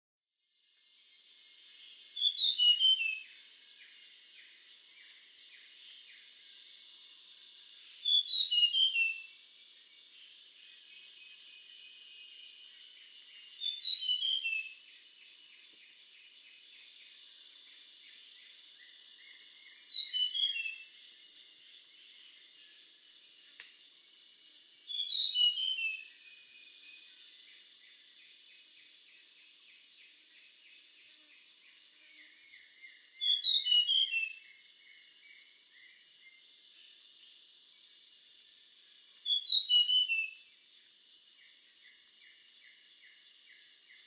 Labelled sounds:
Indochinese Blue Flycatcher (Cyornis sumatrensis)
- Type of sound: song
- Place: Tahan river trail. Taman Negara, Pahang, Malaysia
- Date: 2014-06-01 12:30